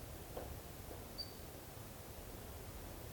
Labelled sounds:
Ortolan Bunting (Emberiza hortulana)
- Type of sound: nocturnal flight call
- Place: Leucate, Aude, Occitanie, France
- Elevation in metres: 0
- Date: 2020-03-31 22:00
- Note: recorded with an audiomoth